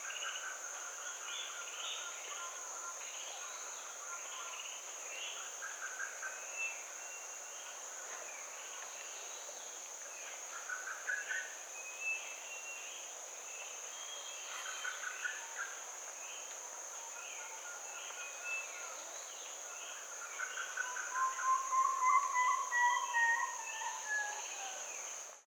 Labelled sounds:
Red-billed Dwarf Hornbill (Lophoceros camurus)
- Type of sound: call